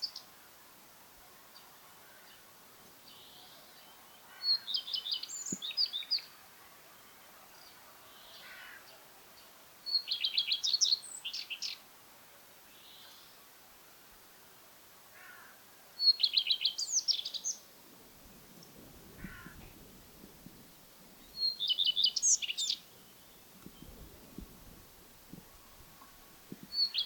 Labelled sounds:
Common Redstart (Phoenicurus phoenicurus)
- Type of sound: song